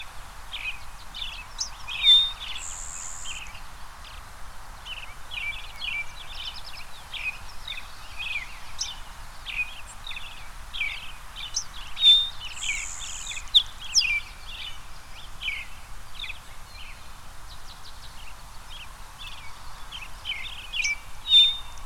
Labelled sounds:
Sierra Madre Sparrow (Xenospiza baileyi)
- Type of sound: song
- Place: La Cima, Distrito F, Mexico
- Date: 2003-04-18 07:30
- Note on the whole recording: ID certainty 100%. (Archiv. tape 169 side A track 21 seq. A)